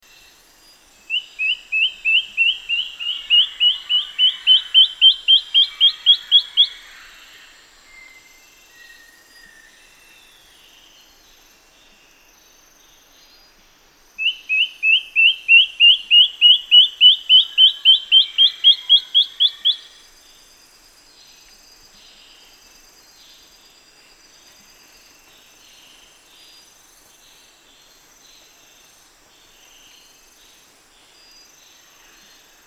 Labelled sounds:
Wing-banded Antbird (Myrmornis torquata)
- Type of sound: song
- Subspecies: stictoptera
- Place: Cerro Pirre, northwestern slope middle camp, Darien, Panama
- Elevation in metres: 620
- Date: 2013-03-20 06:30